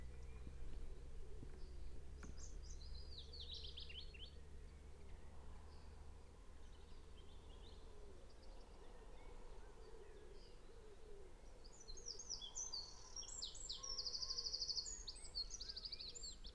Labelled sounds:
Willow Warbler (Phylloscopus trochilus)
- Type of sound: song
- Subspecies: trochilus
- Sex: male
- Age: adult
- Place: Ryedale District, (near West Lutton), North Yorkshire, England, United Kingdom
- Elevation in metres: 100
- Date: 2022-04-15 06:23